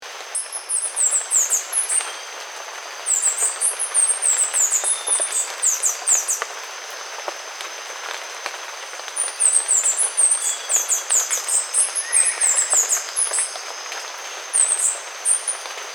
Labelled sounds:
Band-tailed Barbthroat (Threnetes ruckeri)
- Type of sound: song
- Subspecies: ruckeri
- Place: Rio Silanche, Pedro Vicente Maldonado, Pichincha, Ecuador
- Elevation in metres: 400
- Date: 2008-01-14 07:00